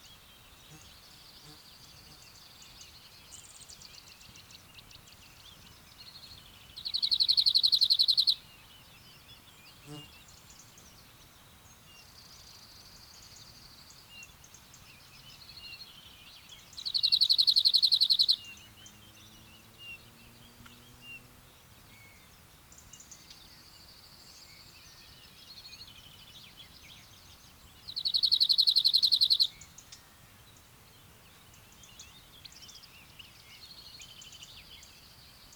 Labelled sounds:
Cirl Bunting (Emberiza cirlus)
- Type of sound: song